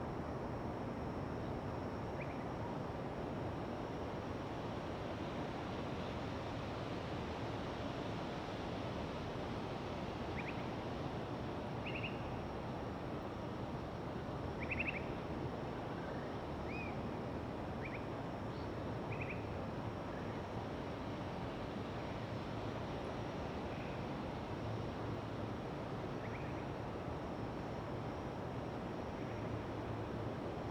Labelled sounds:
Upland Sandpiper (Bartramia longicauda)
- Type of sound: flight call